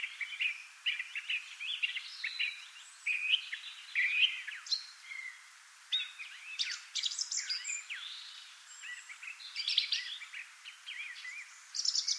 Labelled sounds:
Song Thrush (Turdus philomelos)
- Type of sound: song